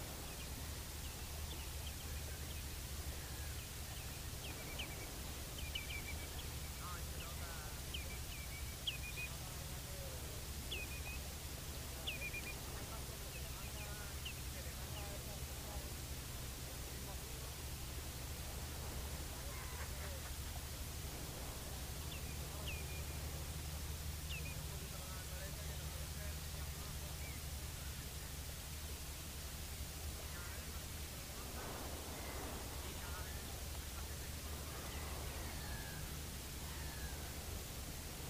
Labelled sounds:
Common Redshank (Tringa totanus)
- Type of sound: call